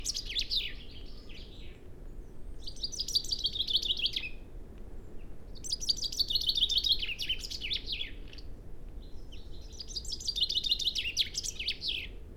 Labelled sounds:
Common Chaffinch (Fringilla coelebs)
- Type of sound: call, song
- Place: Ryedale District (near West Lutton), North Yorkshire, England, United Kingdom
- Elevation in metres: 100
- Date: 2016-02-10 08:40